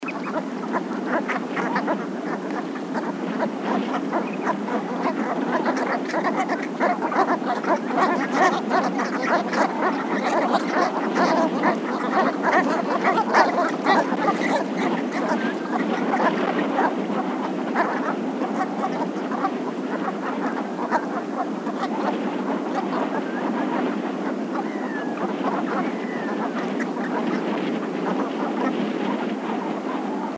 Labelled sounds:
Brant Goose (Branta bernicla)
- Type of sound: call
- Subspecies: hrota
- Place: Mandø, Denmark
- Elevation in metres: 0
- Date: 2016-10-09 10:03
- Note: Group of about 30 on shallow water calling, some calls during minor squirmishes amongst themselves. Mixed with about 100 Wigeons, but I don't hear any of them calling. Filtered below 200 Hz and amplified. Recorded with mike Sennheisser ME67 and digital recorder Olympus LS-100